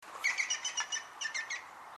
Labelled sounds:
European Green Woodpecker (Picus viridis)
- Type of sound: alarm call
- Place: Neuenheimer Feld, Rhein-Neckar-Kreis (near Heidelberg), Karlsruhe, Baden-Württemberg, Germany
- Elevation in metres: 110
- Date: 2018-12-28 16:11